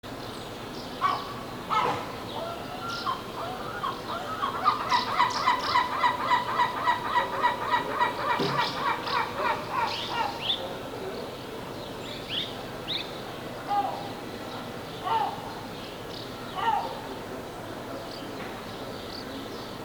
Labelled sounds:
Yellow-legged Gull (Larus michahellis)
- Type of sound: call, song
- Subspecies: michahellis
- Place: Kiten, Primorsko, Burgas, Bulgaria
- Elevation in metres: 10
- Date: 2016-07-10 09:00